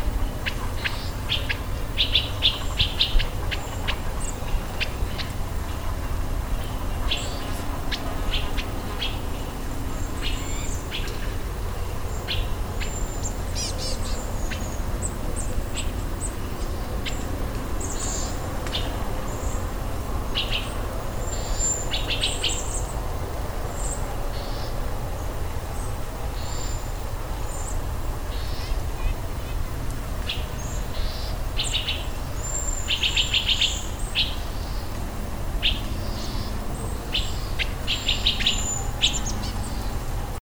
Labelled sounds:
Bewick's Wren (Thryomanes bewickii)
- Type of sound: call